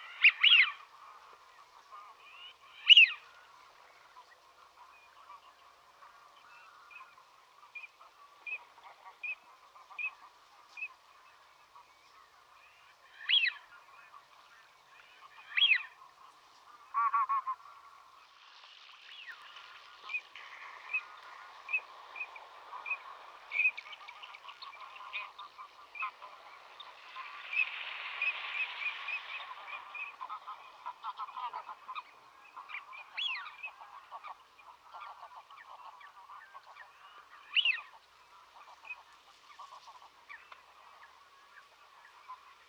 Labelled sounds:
Eurasian Wigeon (Mareca penelope)